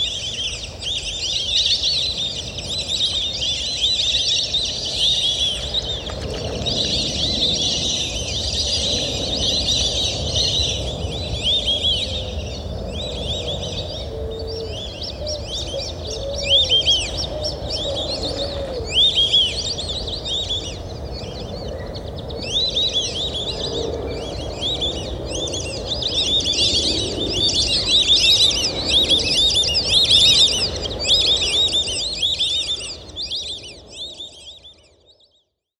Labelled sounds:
White-faced Whistling Duck (Dendrocygna viduata)
- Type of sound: call